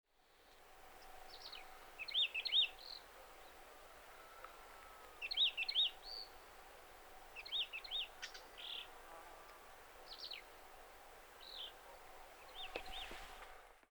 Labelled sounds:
Woodlark (Lullula arborea)
- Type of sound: flight call
- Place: Gmina Strzegowo (near Budy Sułkowskie), mławski, mazowieckie, Poland
- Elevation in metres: 140
- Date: 2016-07-29 07:30